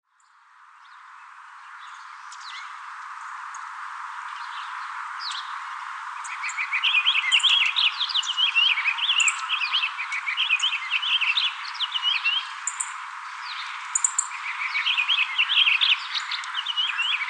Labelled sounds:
Purple Finch (Haemorhous purpureus)
- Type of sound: song
- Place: Sidney, Capital, British Columbia, Canada
- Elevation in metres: 10
- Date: 2015-02-28 09:30